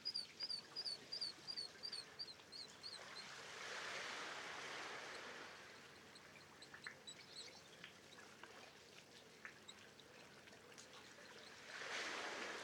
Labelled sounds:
Black Guillemot (Cepphus grylle)